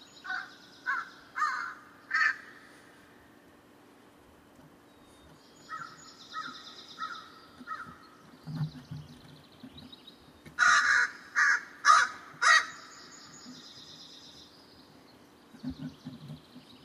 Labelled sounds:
American Crow (Corvus brachyrhynchos)
- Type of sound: call